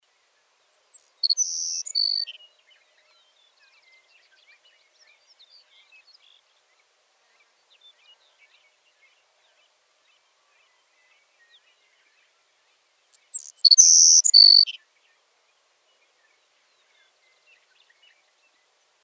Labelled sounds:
Savannah Sparrow (Passerculus sandwichensis)
- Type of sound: song
- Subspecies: nevadensis
- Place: Bowdoin National Wildlife Refuge, Phillips Co., Montana, United States
- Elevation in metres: 600
- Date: 2014-06-06 07:23
- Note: Individual No 2 recorded today in short-grass prairie (earlier one today was in pastures)